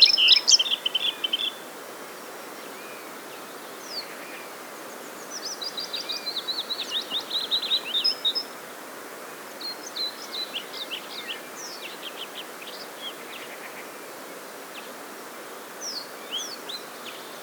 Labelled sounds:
Bluethroat (Luscinia svecica)